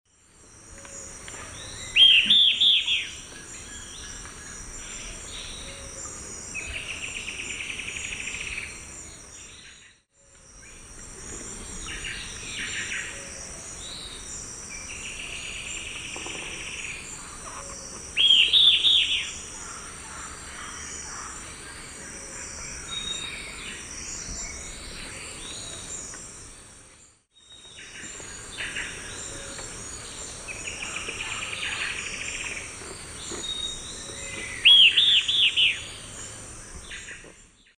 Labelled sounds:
Yellow-crowned Elaenia (Myiopagis flavivertex)
- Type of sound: call
- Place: Sucumbíos: 'La Selva Jungle Lodge', n bank Río Napo, Ecuador
- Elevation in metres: 220